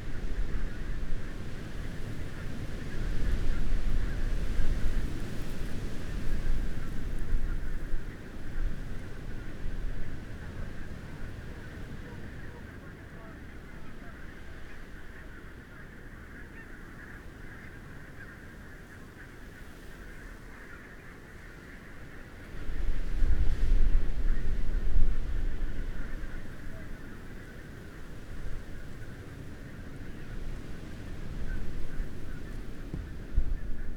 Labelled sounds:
Barnacle Goose (Branta leucopsis)